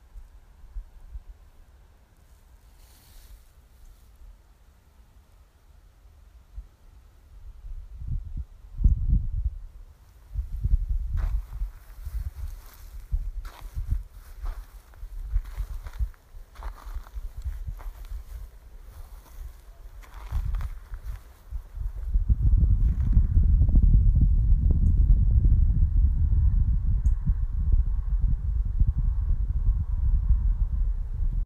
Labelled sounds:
Little Bunting (Emberiza pusilla)
- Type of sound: song